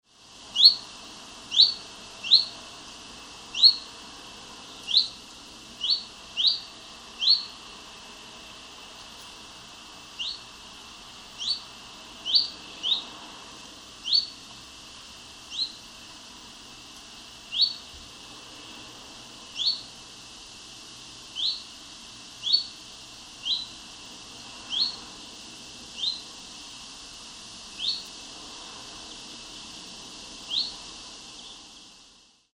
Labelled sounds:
Common Chiffchaff (Phylloscopus collybita)
- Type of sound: call
- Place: Stockholm, Stockholm, Stockholms län, Sweden
- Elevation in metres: 80
- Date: 2016-09-27 10:00